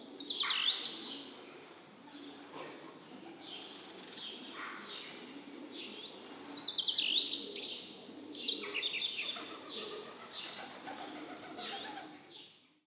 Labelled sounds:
Common Redstart (Phoenicurus phoenicurus)